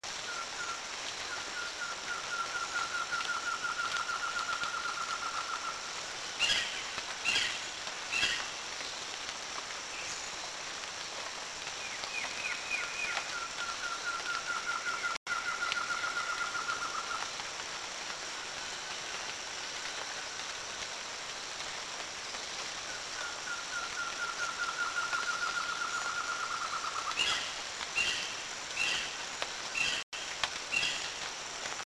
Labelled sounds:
White-tailed Trogon (Trogon chionurus)
- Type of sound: song
- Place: Achiote Road, Colon Province, Panama
- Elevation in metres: 100
- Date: 2012-05-11
- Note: rain in the background